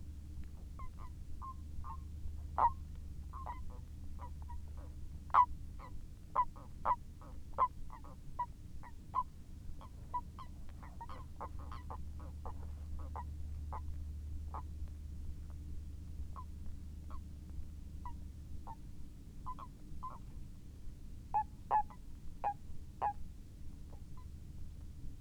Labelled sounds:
Common Toad (Bufo bufo)
- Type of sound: advertisement call